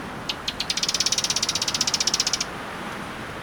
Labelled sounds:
Seychelles Fody (Foudia sechellarum)
- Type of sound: alarm call
- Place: Cousin Island Special Reserve, Seychelles
- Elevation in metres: 20
- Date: 2022-03-16 14:00